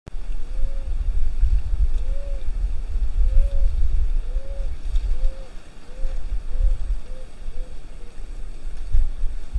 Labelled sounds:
Makatea Fruit Dove (Ptilinopus chalcurus)
- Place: Rangiroa, Îles Tuamotu, Îles Tuamotu-Gambier, France
- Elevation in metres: 50
- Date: 2022-03-21 17:24
- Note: First part of song may be cut off from recording. Apologies for the poor quality. Recorded with a cell phone and a tiny portable microphone. Unfortunately my regular recording app no longer worked, so I used the built-in voice recorder app. Therefore file quality would be low even not accounting for lack of proper equipment and skill on the part of the recordist. This may be the same bird or birds as my other recordings from approximately the same location and time. Note that location data is not exact. I can’t recall if the bird in the recording was seen, but I think that it was